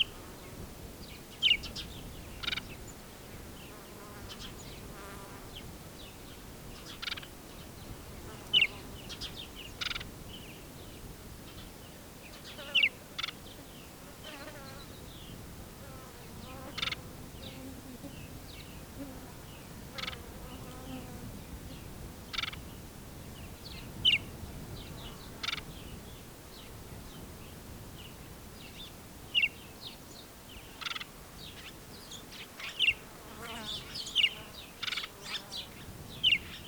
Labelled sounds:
Desert Sparrow (Passer simplex)